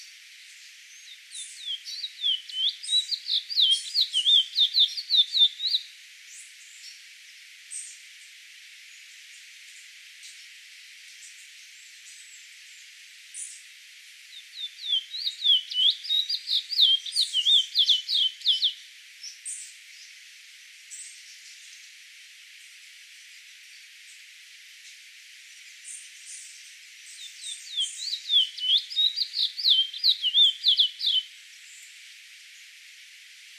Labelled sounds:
Chestnut-bellied Seed Finch (Sporophila angolensis)
- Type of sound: song
- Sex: male
- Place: Copalinga Lodge (Zamora - Zamora Chinchipe), Ecuador
- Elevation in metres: 950
- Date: 2015-01-01 16:30